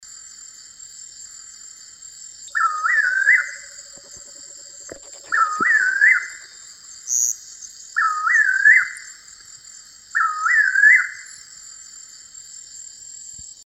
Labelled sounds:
Yucatan Nightjar (Antrostomus badius)
- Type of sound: song
- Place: Sendero Xocén-Kanxoc, Yucatán, Mexico
- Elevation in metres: 20
- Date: 2018-05-07 23:30